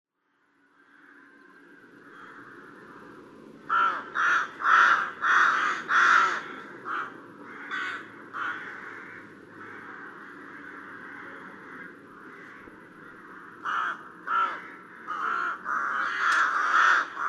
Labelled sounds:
Rook (Corvus frugilegus)
- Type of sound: call
- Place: Dojlidy Ponds, Białystok, Podlaskie Voivodeship, Poland
- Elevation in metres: 140
- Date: 2016-09-16 19:00
- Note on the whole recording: habitat: urban park behaviour: birds gathering for night rest